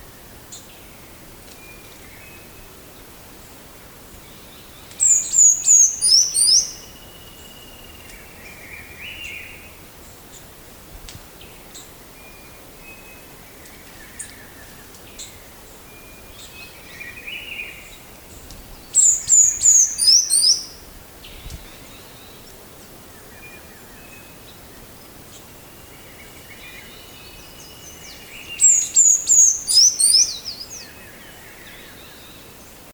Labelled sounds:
Chestnut-headed Tanager (Thlypopsis pyrrhocoma)
- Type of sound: song